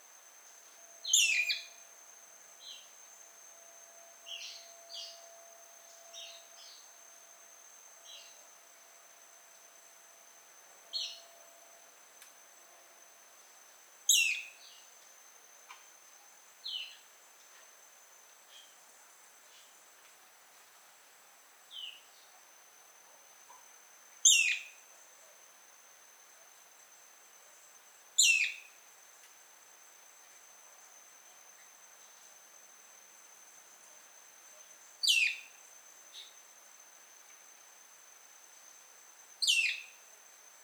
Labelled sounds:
Golden-collared Manakin (Manacus vitellinus)